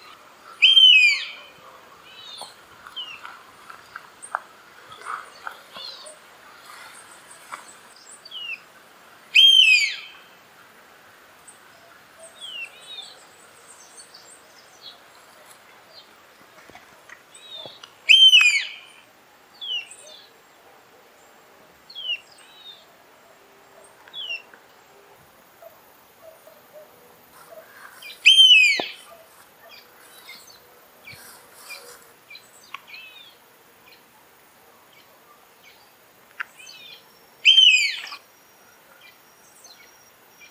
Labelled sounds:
Grey-lined Hawk (Buteo nitidus)
- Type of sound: song
- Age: adult
- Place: Reserva do Setor Sítio de Recreio Caraíbas-Goiânia, Goiás, Brazil
- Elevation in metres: 750
- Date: 2022-03-08 17:57